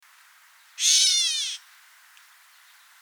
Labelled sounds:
Grey Catbird (Dumetella carolinensis)
- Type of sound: call
- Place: Lafayette, Boulder, Colorado, United States
- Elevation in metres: 1600
- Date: 2014-08-12 06:19
- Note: A Gray Catbird in the tangles along the edge of Waneka Lake